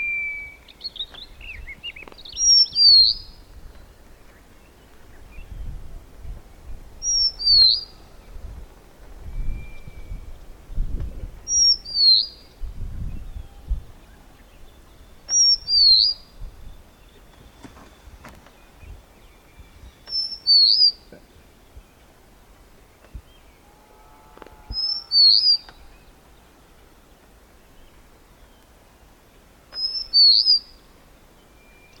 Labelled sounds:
Rufous-naped Lark (Mirafra africana)
- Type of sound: call